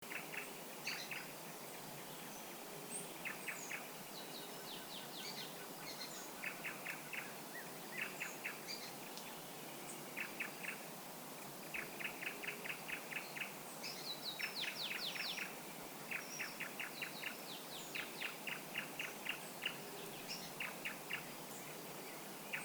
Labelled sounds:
White-throated Spadebill (Platyrinchus mystaceus)
- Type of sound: call
- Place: Conde, State of Bahia, Brazil
- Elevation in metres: 100
- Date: 2014-01-30 06:00
- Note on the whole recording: FCF754 - Fonoteca Casa da Floresta